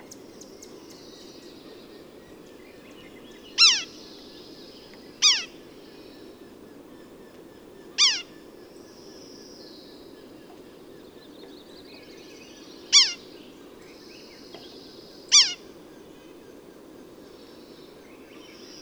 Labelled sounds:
Red-naped Sapsucker (Sphyrapicus nuchalis)
- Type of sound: call